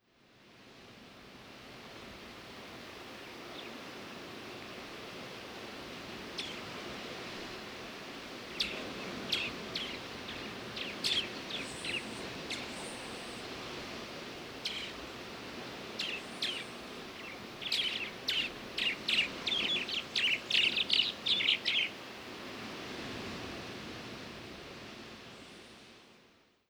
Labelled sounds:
Caribbean Martin (Progne dominicensis)
- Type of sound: call
- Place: Ocean City, Saint Philip, Barbados
- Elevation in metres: 30
- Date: 2023-07-08 08:00